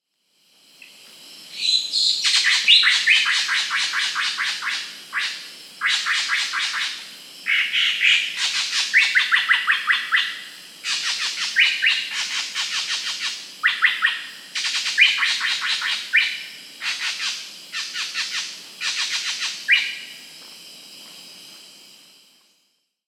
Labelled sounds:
Greater Racket-tailed Drongo (Dicrurus paradiseus)
- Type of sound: song
- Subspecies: brachyphorus
- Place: Kubah National Park, near Kuching, Sarawak, Malaysia
- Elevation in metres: 300
- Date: 2014-05-22 08:00